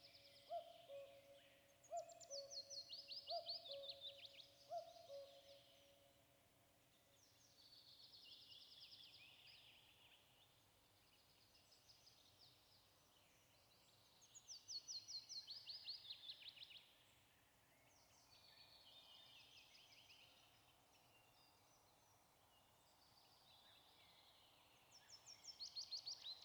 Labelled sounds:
Common Cuckoo (Cuculus canorus)
- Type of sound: song